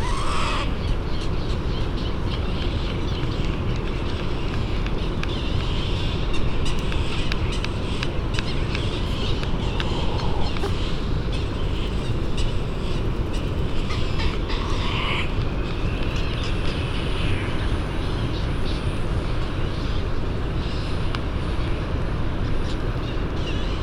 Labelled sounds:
Bonin Petrel (Pterodroma hypoleuca)